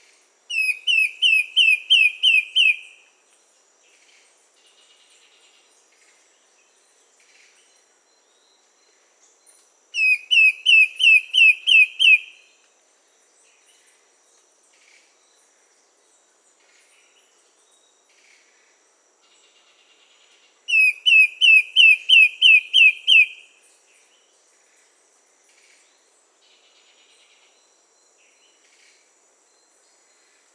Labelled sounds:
Sooty Antbird (Percnostola fortis)
- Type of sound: song